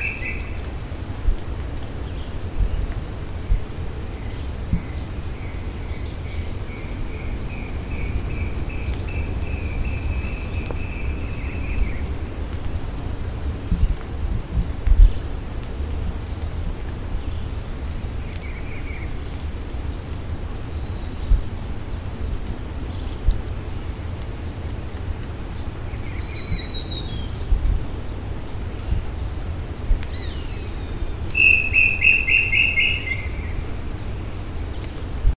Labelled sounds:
Brown Tinamou (Crypturellus obsoletus)
- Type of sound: song